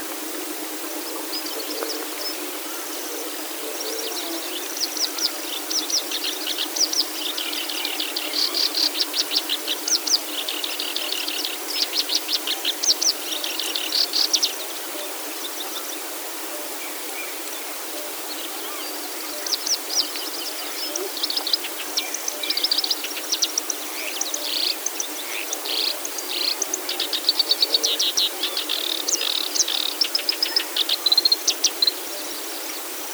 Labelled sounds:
Black-browed Reed Warbler (Acrocephalus bistrigiceps)
- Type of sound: song